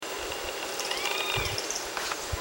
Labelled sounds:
Banded Cotinga (Cotinga maculata)
- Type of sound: wing sounds
- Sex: male
- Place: RPPN Estação Veracel, Porto Seguro, Bahia, Brazil
- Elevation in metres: 90
- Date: 2013-05-13 06:00